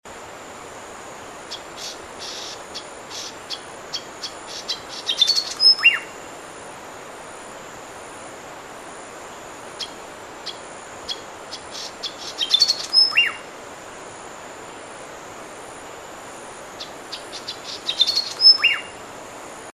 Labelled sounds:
White-bellied Thicket Fantail (Rhipidura leucothorax)
- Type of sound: song
- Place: Ok Menga near Tabubil, Western Province, Papua New Guinea
- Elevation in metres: 800